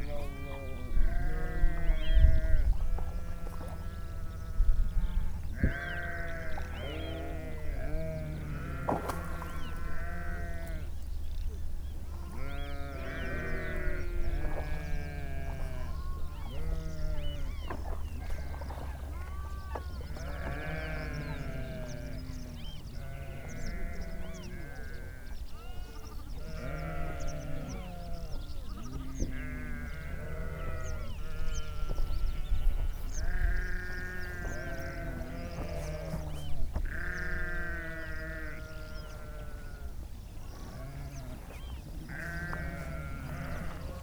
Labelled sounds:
Western Marsh Harrier (Circus aeruginosus)
- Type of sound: flight call